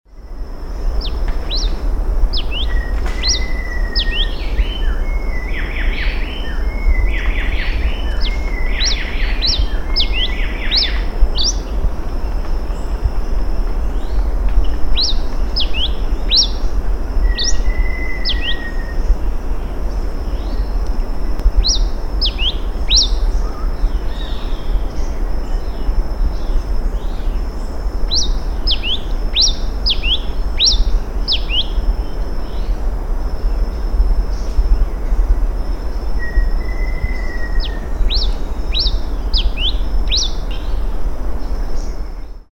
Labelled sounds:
Red Pileated Finch (Coryphospingus cucullatus)
- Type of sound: song
- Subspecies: fargoi
- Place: Above Cirialo, Cusco, Peru
- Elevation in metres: 1000
- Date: 2009-03-12 9:20